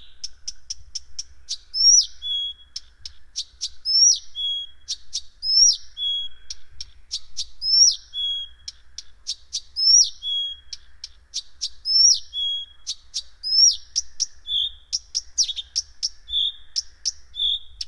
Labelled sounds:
Blyth's Reed Warbler (Acrocephalus dumetorum)